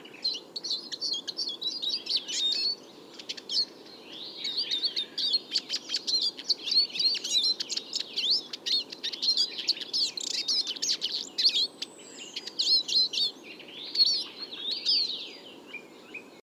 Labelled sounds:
Eurasian Siskin (Spinus spinus)
- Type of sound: song